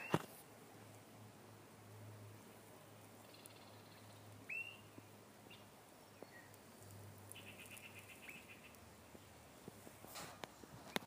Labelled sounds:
Yellow-breasted Chat (Icteria virens)
- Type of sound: song
- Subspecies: auricollis
- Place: Greater Vancouver A (near Port Moody), Greater Vancouver, British Columbia, Canada
- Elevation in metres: 40
- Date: 2018-06-02 16:00